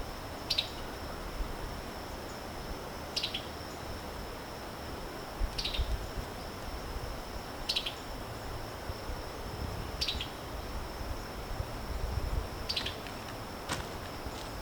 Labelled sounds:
Summer Tanager (Piranga rubra)
- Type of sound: call